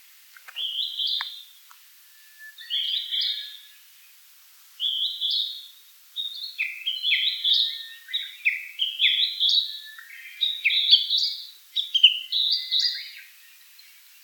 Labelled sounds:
Rufous Hawk-Cuckoo (Hierococcyx hyperythrus)
- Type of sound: song
- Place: Mount Fuji - Narusawa forest road, Japan
- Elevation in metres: 1600
- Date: 2018-05-21 18:30